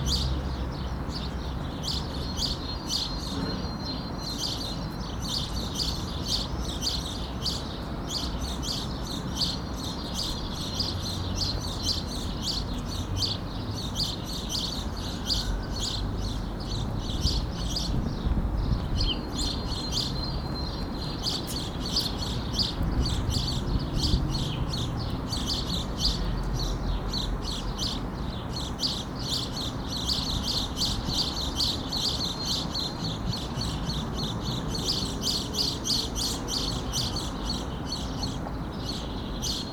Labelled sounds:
House Sparrow (Passer domesticus)
- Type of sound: song